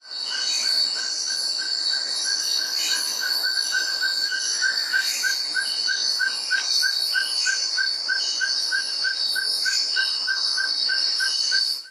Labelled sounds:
Johor Tiny Sticky Frog (Kalophrynus limbooliati)
- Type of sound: advertisement call
- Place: Bukit Timah Nature Reserve, Singapore
- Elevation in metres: 50